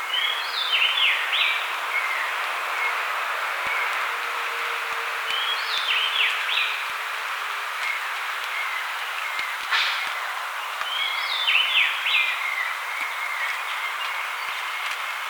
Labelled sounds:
Spot-breasted Wren (Pheugopedius maculipectus)
- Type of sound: song